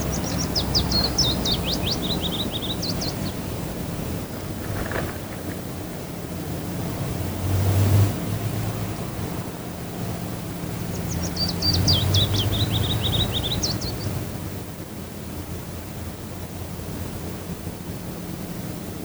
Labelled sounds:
Willow Warbler (Phylloscopus trochilus)